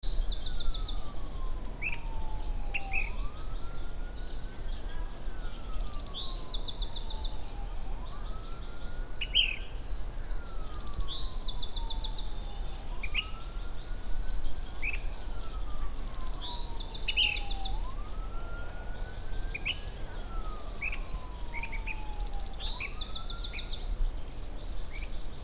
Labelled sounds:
Ash-throated Flycatcher (Myiarchus cinerascens)
- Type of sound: song
- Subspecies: cinerascens
- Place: Putah Creek Riparian Area, Davis, Yolo Cty, California, United States
- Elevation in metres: 20
- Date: 2015-04-10 09:00